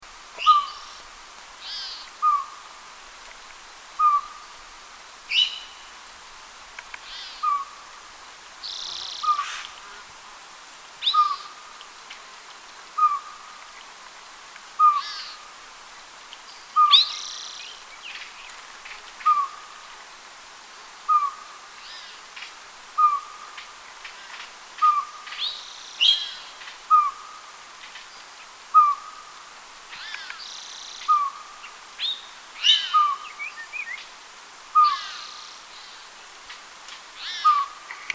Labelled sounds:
Baja Pygmy Owl (Glaucidium hoskinsii)
- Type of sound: call
- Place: Sierra Las Pirras, Baja California Sur, Mexico
- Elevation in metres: 1100
- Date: 2015-05-01 09:39